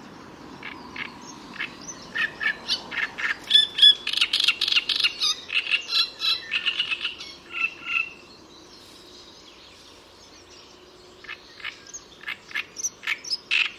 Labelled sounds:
Great Reed Warbler (Acrocephalus arundinaceus)
- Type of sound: song